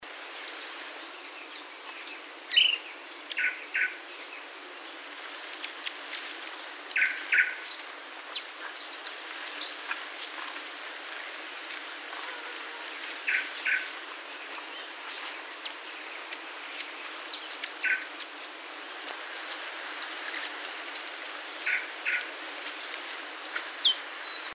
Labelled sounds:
Hooded Tanager (Nemosia pileata)
- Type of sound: call
- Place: Yarinacocha, Ucayali, Peru
- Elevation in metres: 250
- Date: 2009-12-07 09:00